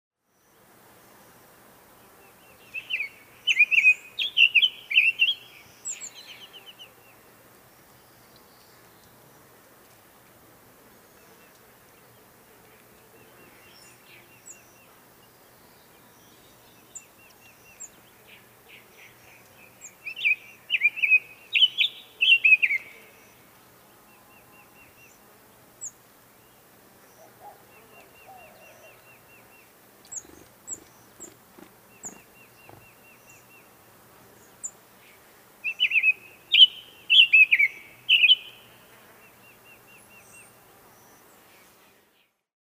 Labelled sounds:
Summer Tanager (Piranga rubra)
- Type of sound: song
- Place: Kerr Wildlife Management Area, Kerr County, Texas, United States
- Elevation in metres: 650
- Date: 2012-04-08 17:20